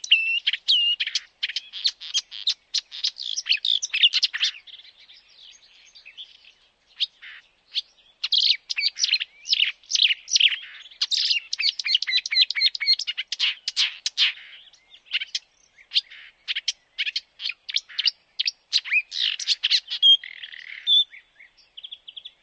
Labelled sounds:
Marsh Warbler (Acrocephalus palustris)